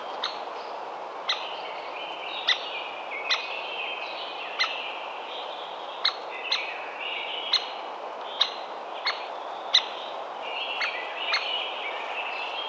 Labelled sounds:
Eurasian Three-toed Woodpecker (Picoides tridactylus)
- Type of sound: call
- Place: Les Rousses, Jura, Bourgogne Franche-Comté, France
- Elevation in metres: 1300
- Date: 2018-06-27 06:30